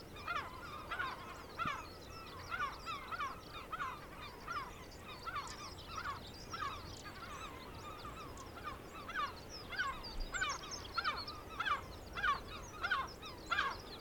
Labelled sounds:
European Herring Gull (Larus argentatus)